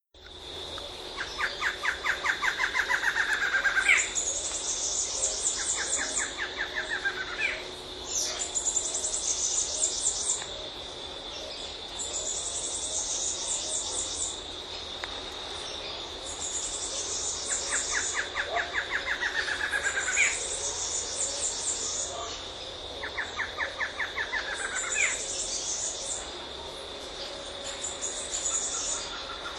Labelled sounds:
Barred Antshrike (Thamnophilus doliatus)
- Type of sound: duet, song
- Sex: female, male
- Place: Alto dos Ypes, Mogi-Guaçu-SP, Brazil
- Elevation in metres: 650
- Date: 2018-07-15 09:27
- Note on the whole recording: Macho e fêmea de T.dolliatus defendendo território após uso de playback. Interessante que Taraba major também reagiu ao playback, vindo prontamente defender seu território Ambiente : interior de fragmento de mata paludosa, muitos cipós e solo encharcado com pequeno córrego no interior, capinzal alto na borda. Feições de Mata Atlântica litorânea, mas com espécies locais Dia de muito sol, porém temperaturas baixas de inverno